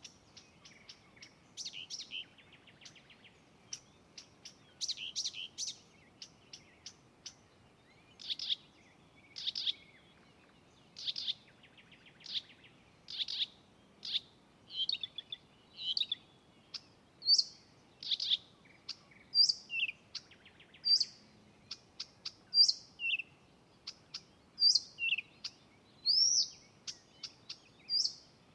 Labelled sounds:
Blyth's Reed Warbler (Acrocephalus dumetorum)
- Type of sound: song